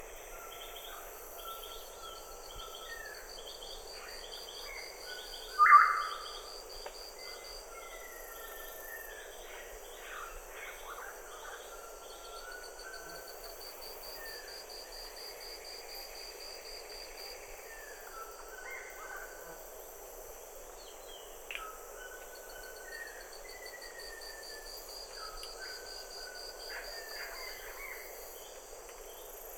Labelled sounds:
Black-capped Tinamou (Crypturellus atrocapillus)
- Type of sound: song
- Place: Amazonia Lodge, Alto Madre de Dios, Peru
- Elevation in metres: 480
- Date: 2012-10-23 16:20